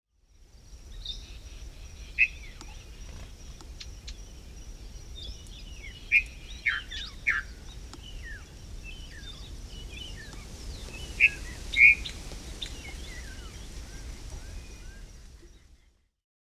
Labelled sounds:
Chinspot Batis (Batis molitor)
- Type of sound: call
- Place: Manyeleti Game Reserve, South Africa
- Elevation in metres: 360
- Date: 2023-09-01 07:00